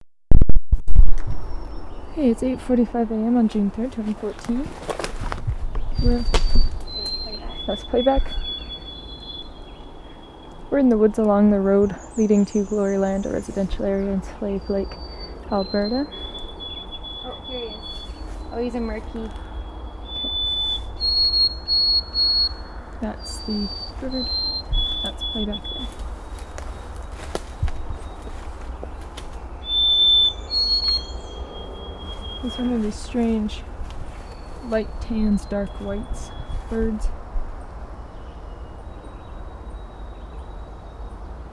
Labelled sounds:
White-throated Sparrow (Zonotrichia albicollis)
- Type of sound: song
- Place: Slave Lake, Canada
- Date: 2016-06-03 08:45
- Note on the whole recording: Song type: Ascending. Stroph Type: Doublet